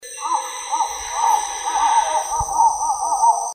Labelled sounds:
Brown-headed Crow (Corvus fuscicapillus)
- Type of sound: call
- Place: Jalan Korea, near Nimbokrang Village, Papua, New Guinea, Indonesia
- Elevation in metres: 60
- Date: 2008-06-04 09:23